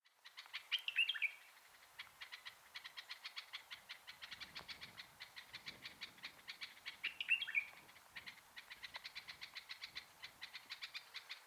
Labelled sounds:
White-spectacled Bulbul (Pycnonotus xanthopygos)
- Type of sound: alarm call
- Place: Wadi near Masafi, Ras al Khaimah, United Arab Emirates
- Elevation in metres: 550
- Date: 2020-03-17 15:00